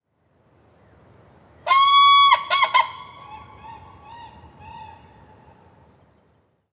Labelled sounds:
Common Crane (Grus grus)
- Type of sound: call
- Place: Kylören, Västerbottens län, Sweden
- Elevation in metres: 0
- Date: 2022-05-08 03:00